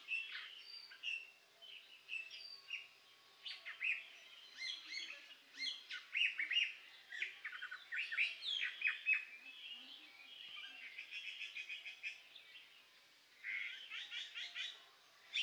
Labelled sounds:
Chinese Blackbird (Turdus mandarinus)
- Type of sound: song